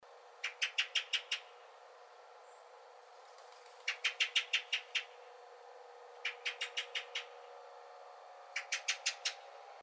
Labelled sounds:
Common Blackbird (Turdus merula)
- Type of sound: alarm call
- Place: Torino, Città Metropolitana di Torino, Piemonte, Italy
- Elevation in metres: 260
- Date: 2020-07-06 06:00
- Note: This bird resembles a common blackbird, however it only sings as uploaded. I never heard it singing the usual blackbird song, and all the recordings of the blackbird alarm calls sound different to me. Is it actually the alarm call of a common blackbird, or it is a different species/subspecies?